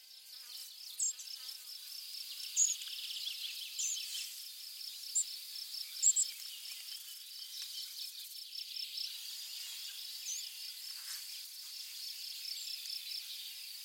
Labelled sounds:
Spotted Flycatcher (Muscicapa striata)
- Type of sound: call, song
- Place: Farnern, Wangen, Bern, Switzerland
- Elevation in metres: 1000
- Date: 2015-06-04 08:14